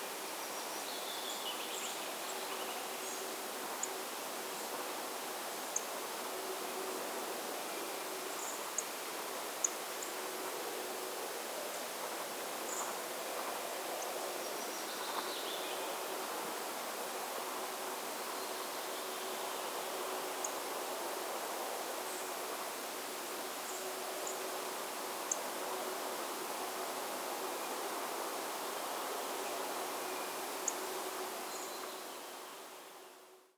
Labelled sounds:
Rustic Bunting (Emberiza rustica)
- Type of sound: flight call